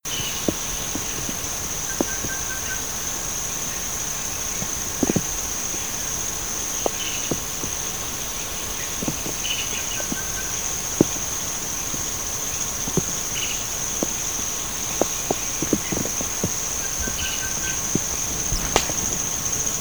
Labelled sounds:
Yellow-streaked Greenbul (Phyllastrephus flavostriatus)
- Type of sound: call
- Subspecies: uzungwensis
- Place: Ukami Forest, Udzungwa Mts, Iringa Region, Tanzania
- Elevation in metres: 1400
- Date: 2002-12-28